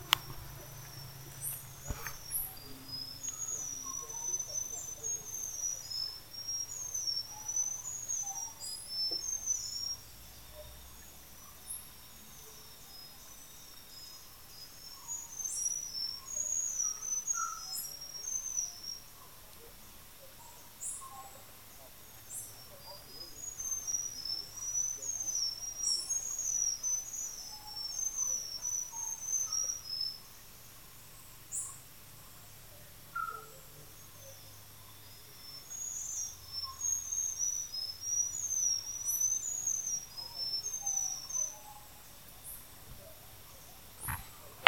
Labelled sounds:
Rufous-browed Flycatcher (Anthipes solitaris)
- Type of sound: song
- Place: Fraser's Hill, Pahang, Malaysia
- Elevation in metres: 1300
- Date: 2018-06-10 16:00
- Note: Singer appeared to be a small brown Flycatcher Identity unknown